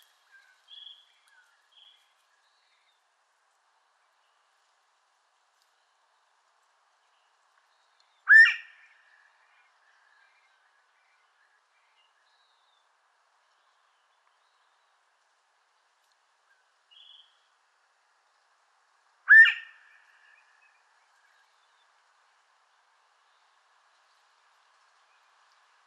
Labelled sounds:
Elegant Quail (Callipepla douglasii)
- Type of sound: song